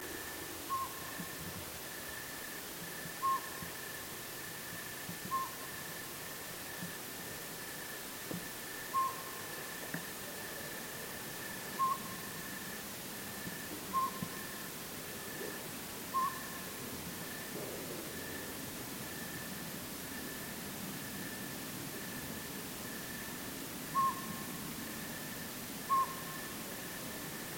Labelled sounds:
Northern Pygmy Owl (Glaucidium californicum)
- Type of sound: call
- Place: Buckhorn Campground, San Gabriel Mountains, Los Angeles County, California, United States
- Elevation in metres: 2000
- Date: 2014-07-22 20:28